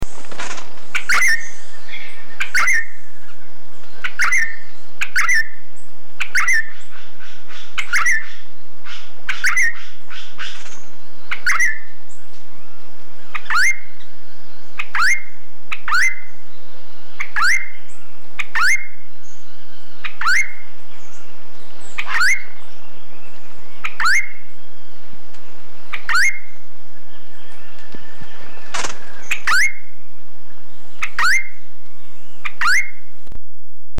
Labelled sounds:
Long-billed Wren (Cantorchilus longirostris)
- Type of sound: call
- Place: Reserva Ecológica de Guapiaçu, RJ, Brazil
- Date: 2007-07-02 13:30